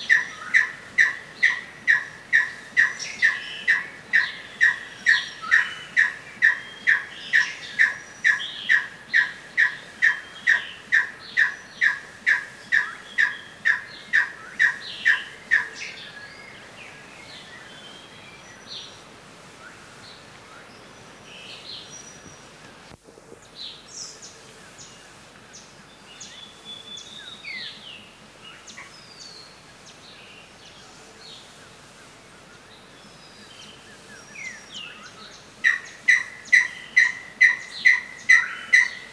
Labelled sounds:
Rufous-necked Wood Rail (Aramides axillaris)
- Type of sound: song